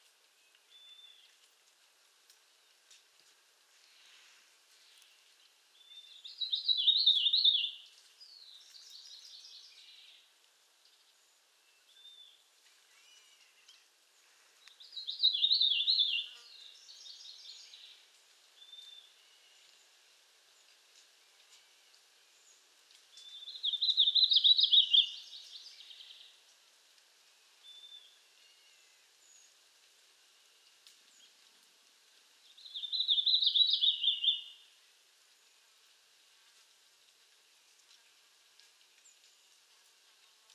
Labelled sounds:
Painted Whitestart (Myioborus pictus)
- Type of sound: song